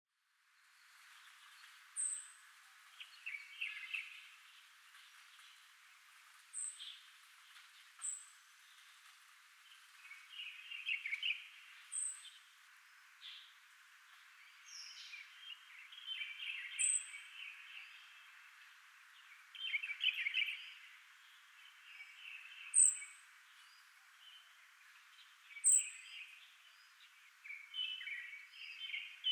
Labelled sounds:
Pale Thrush (Turdus pallidus)
- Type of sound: call
- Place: Tianlin Community, Shanghai, China
- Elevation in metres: 10
- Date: 2021-11-17 07:00